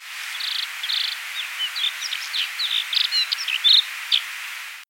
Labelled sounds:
Alpine Accentor (Prunella collaris)
- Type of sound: song
- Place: Gemeinde Sölden, Imst, Tirol, Austria
- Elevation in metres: 2800
- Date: 2017-07-11 12:00